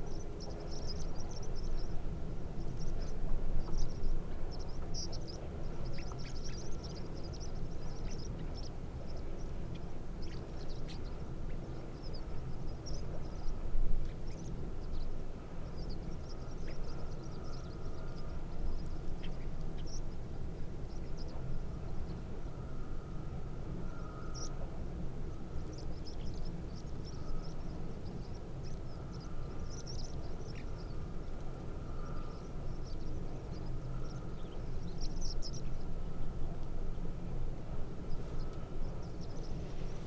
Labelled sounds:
Grey-crowned Rosy Finch (Leucosticte tephrocotis)